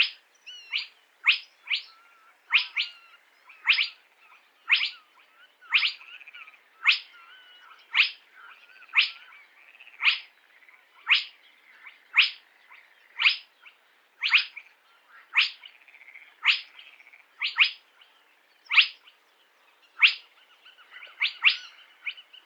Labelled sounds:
Spotted Crake (Porzana porzana)
- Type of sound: song